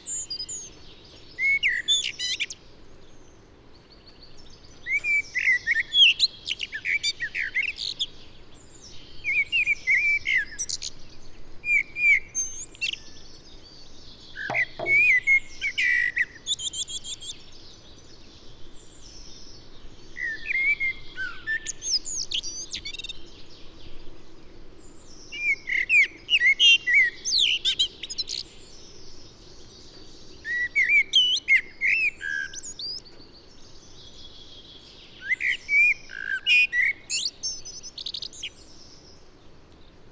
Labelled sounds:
Common Blackbird (Turdus merula)
- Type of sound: song